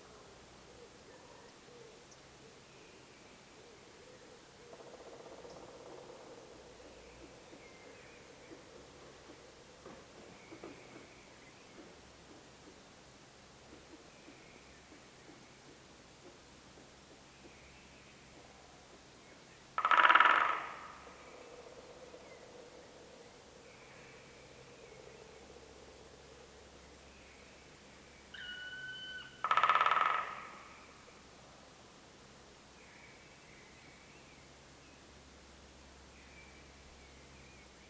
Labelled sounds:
Great Spotted Woodpecker (Dendrocopos major)
- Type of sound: drumming